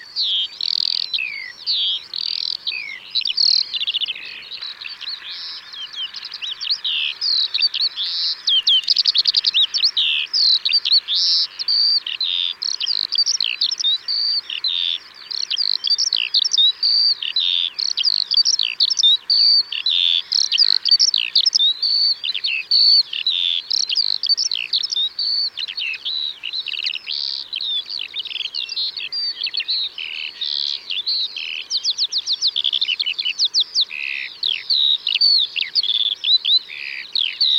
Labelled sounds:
Eurasian Skylark (Alauda arvensis)
- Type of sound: song